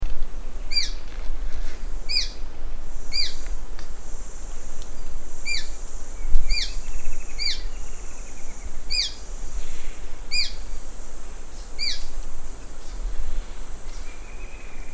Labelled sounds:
Silvery-flanked Antwren (Myrmotherula luctuosa)
- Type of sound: call
- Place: Reserva Ecológica de Guapi Açu (REGUA), RJ, Brazil
- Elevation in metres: 30
- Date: 2014-09-05 11:46
- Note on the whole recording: Calls from the forest trail on a breezy morning. Signal amplified several dB, and with an interim gap of about 30 sec in middle of cut